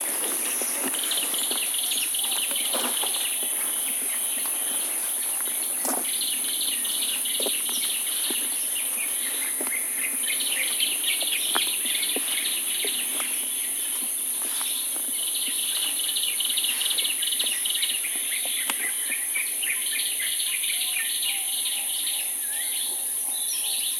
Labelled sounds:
Mountain Masked Apalis (Apalis personata)
- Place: Rubanda (near Luhizha), Rubanda, Mkoa wa Magharibi, Uganda
- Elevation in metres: 2300
- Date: 2023-05-04 08:00